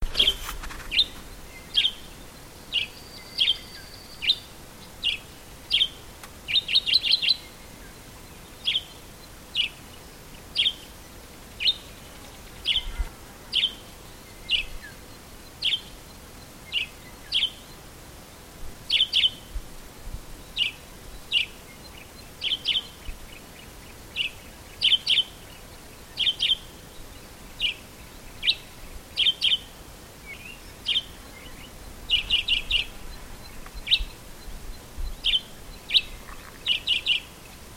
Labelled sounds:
Yellow-throated Bush Sparrow (Gymnoris superciliaris)
- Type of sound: song
- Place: Letskraal, Graaff Reinet, South Africa
- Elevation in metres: 1100
- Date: 2020-11-02 07:30